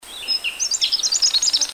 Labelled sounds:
Souimanga Sunbird (Cinnyris sovimanga)
- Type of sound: song
- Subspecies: sovimanga
- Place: Andasibe, Perinet, Toamasina, Madagascar
- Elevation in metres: 950
- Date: 2013-11-07 10:00